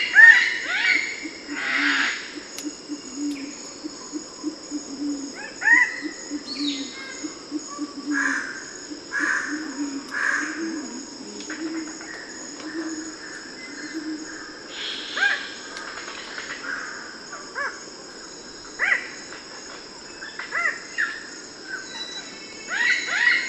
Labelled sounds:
Red Bird-of-paradise (Paradisaea rubra)
- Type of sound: display